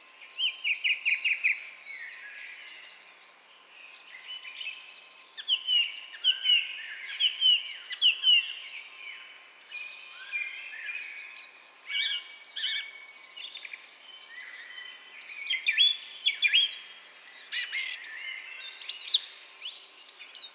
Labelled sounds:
Song Thrush (Turdus philomelos)
- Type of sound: song